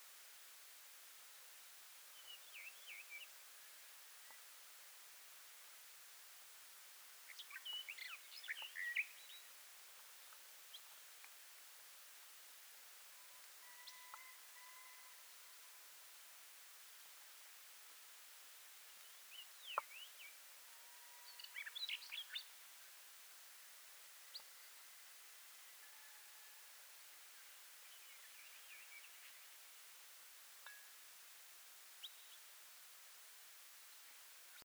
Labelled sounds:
Barred Warbler (Curruca nisoria)
- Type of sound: song